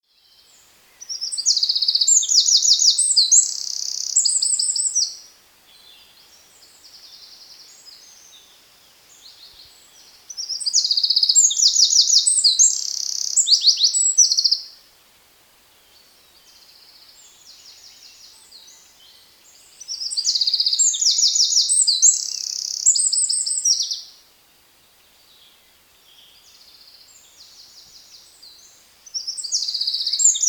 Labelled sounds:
Eurasian Wren (Troglodytes troglodytes)
- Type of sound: song
- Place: San Giacomo, TE, Italy
- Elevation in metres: 1100
- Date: 2016-06-13 12:30